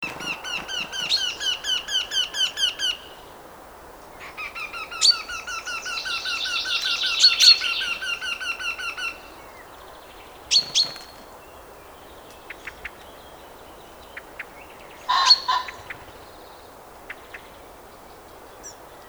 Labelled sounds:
Eurasian Wryneck (Jynx torquilla)
- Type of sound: song
- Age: adult
- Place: Paklenica, Croatia
- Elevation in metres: 50
- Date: 2011-04-14
- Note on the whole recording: The sharp notes at the start, and later, in the recording are NOT the Wryneck, of course, but a Chaffinch